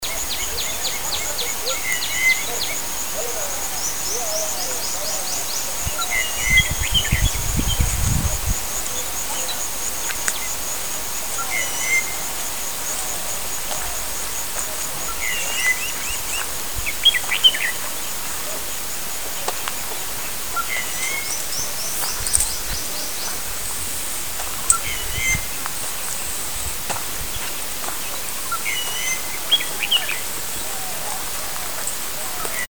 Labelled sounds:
Rufous Treepie (Dendrocitta vagabunda)
- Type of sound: call
- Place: Tiswadi (near Chorao), North Goa, Goa, India
- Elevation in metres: 40
- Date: 2016-04-15 09:00